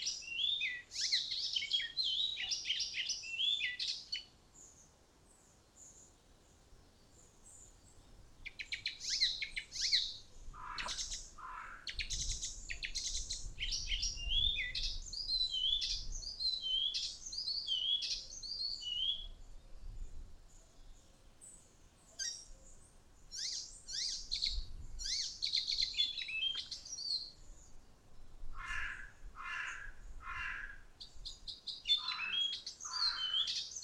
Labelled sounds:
Icterine Warbler (Hippolais icterina)
- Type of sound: song